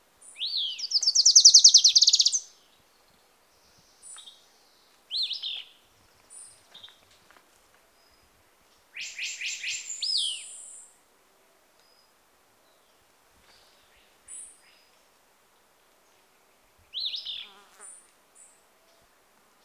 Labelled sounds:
Adelaide's Warbler (Setophaga adelaidae)
- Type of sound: song
- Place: Bosque Estatal De Guánica, Puerto Rico
- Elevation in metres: 160
- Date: 2016-11-10 09:00
- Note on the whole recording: Warbler sings 4 times (at beginning, 0:20, 0:38, and 0:56)